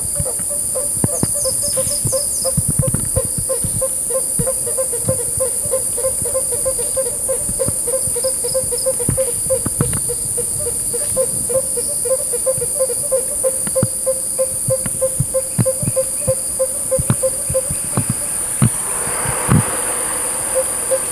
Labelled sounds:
Red-crowned Barbet (Psilopogon rafflesii)
- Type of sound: call